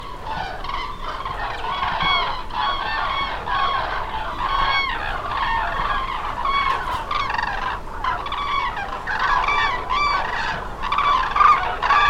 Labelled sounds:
Common Crane (Grus grus)
- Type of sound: flight call
- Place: Gemeinde Baumgarten (near Baumgarten), Mattersburg, Burgenland, Austria
- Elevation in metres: 260
- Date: 2022-11-03 09:00
- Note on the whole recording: - no filter - smaller group of about < 200 individuals migrating